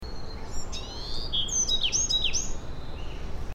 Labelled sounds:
Bewick's Wren (Thryomanes bewickii)
- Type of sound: song
- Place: Swan Lake, Victoria, Vancouver Island, BC, Canada
- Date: 2013-05-01 10:13